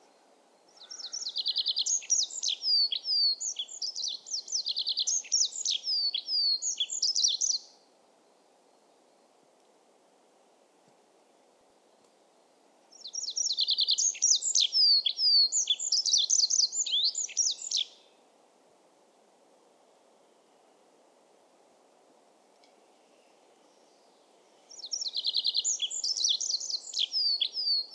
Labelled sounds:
Olive-backed Pipit (Anthus hodgsoni)
- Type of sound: song
- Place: Vsevolodo-Blagodatskoye, Gorod Severoural'sk, Sverdlovskaya oblast', Russian Federation
- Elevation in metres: 180
- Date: 2018-06-08 07:00